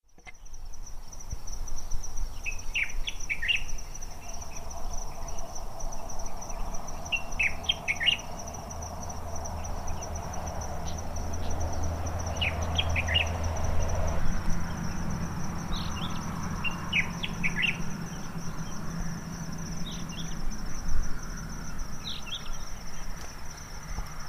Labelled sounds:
White-spectacled Bulbul (Pycnonotus xanthopygos)
- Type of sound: song
- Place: Al Batinah North Governorate, Oman
- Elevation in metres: 480
- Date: 2014-10-03 06:00
- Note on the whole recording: Bird singing at dawn from a dense Zizyphus tree. Red-tailed Wheatear singing in background from 0:20 and probably this species calling at start of recording